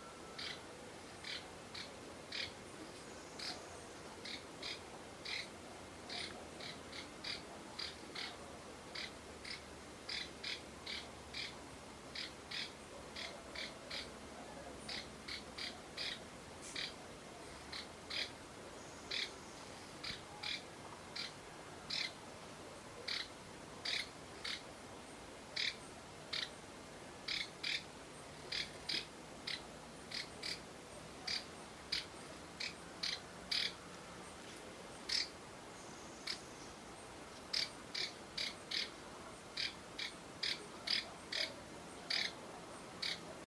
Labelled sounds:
Azara's Spinetail (Synallaxis azarae)
- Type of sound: trill